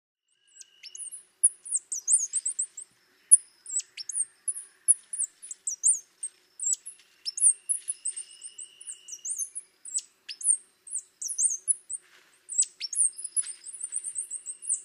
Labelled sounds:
Perija Brushfinch (Arremon perijanus)
- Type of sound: song
- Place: San Antonio area, Perija, Cesar, Colombia
- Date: 2021-11-09 17:00